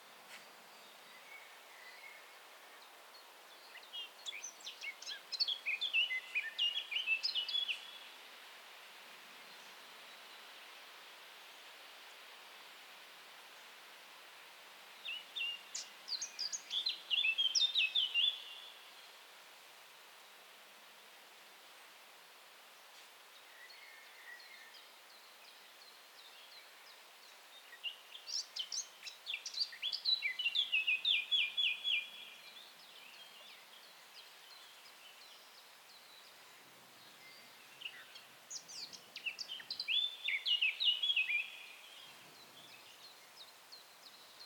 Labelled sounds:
Eurasian Blackcap (Sylvia atricapilla)
- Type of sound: song
- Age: adult
- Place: Arrondissement de Saint-Claude (near Longchaumois), Jura, Bourgogne-Franche-Comté, France
- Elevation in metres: 900
- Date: 2022-06-01 06:00